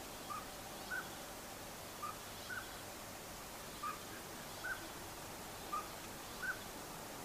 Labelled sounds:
Northern Pintail (Anas acuta)
- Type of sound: nocturnal flight call
- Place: Pléhédel, Côtes-d'Armor, Bretagne, France
- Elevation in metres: 90
- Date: 2021-04-12 05:00
- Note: Maybe another species (lower) with Anas acuta ?